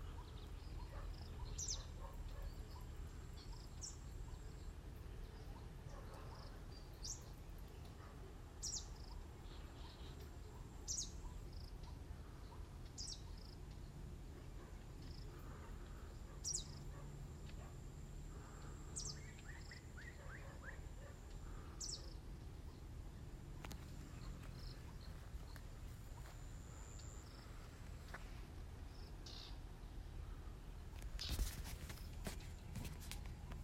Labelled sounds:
Greenish Warbler (Phylloscopus trochiloides)
- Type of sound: call